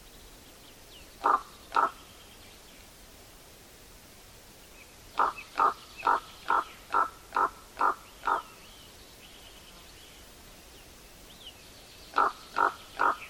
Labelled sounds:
Northern Raven (Corvus corax)
- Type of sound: call